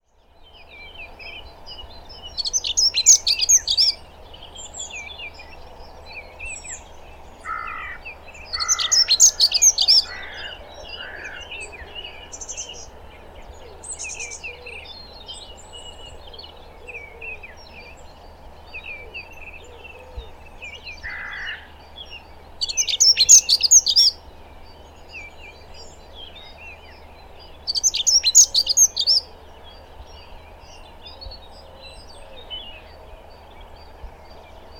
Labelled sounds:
Dunnock (Prunella modularis)
- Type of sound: song
- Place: Arrondissement de Saint-Brieuc (near Guerlédan), Côtes-d'Armor, Brittany, France
- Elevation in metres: 120
- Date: 2022-02-23 08:30